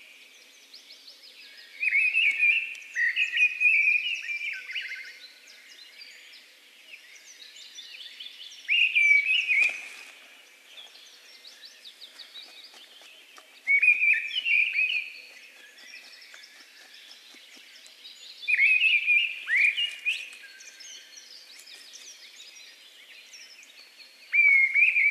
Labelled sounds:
Mistle Thrush (Turdus viscivorus)
- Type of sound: song